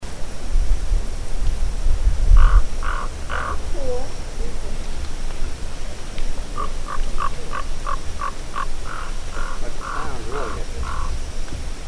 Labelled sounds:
Northern Raven (Corvus corax)
- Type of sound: call
- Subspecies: principalis
- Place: Foothills Parkway, Walland, Tennessee, United States
- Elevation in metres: 800
- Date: 2009-09-12
- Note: Several birds in flight over the parkway